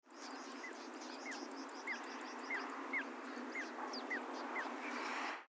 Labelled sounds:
Dot-winged Crake (Laterallus spiloptera)
- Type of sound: call
- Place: Talcahuano, Concepcion, Bío Bío, Chile
- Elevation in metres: 0
- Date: 2021-12-14 11:00